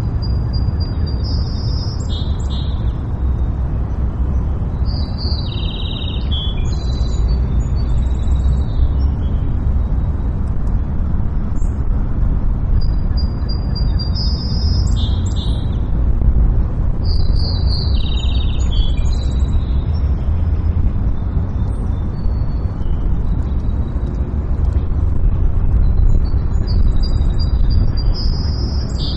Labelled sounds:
Song Sparrow (Melospiza melodia)
- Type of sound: song